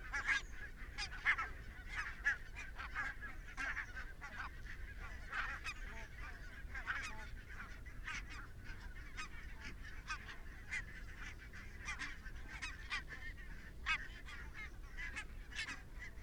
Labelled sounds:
Barnacle Goose (Branta leucopsis)